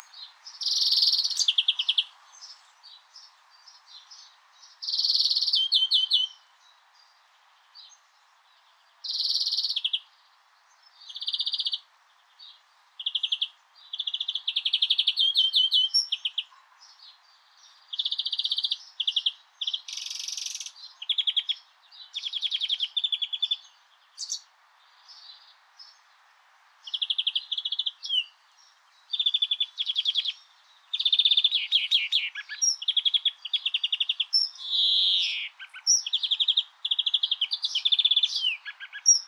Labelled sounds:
European Greenfinch (Chloris chloris)
- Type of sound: song
- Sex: male
- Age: adult
- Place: Feuguerolles-Bully (Feuguerolles bourg), Calvados, Normandie, France
- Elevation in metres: 60
- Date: 2023-07-06 16:01